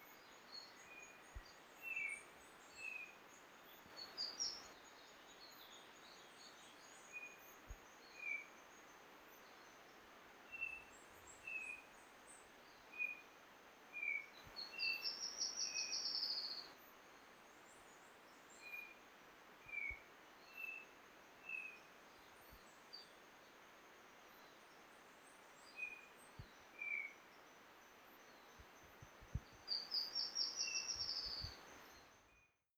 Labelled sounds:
Dot-winged Antwren (Microrhopias quixensis)
- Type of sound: song